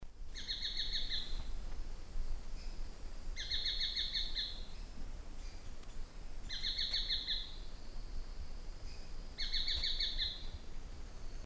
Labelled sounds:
Tacarcuna Tapaculo (Scytalopus panamensis)
- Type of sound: call
- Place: Cuchilla del Lago, cuenca río Bonito, Corregimiento de Balboa, Unguía, Chocó, Colombia
- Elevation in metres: 1150
- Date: 2010-08-06 10:00
- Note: Pristine forest underground